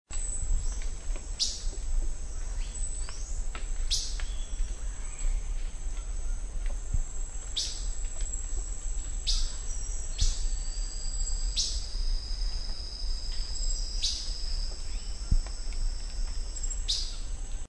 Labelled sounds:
Amazonian Grosbeak (Cyanoloxia rothschildii)
- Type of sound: call
- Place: Tucuruí dam, right margin of the lake, state of Pará, Brazil
- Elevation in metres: 50
- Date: 2006-05-20 17:00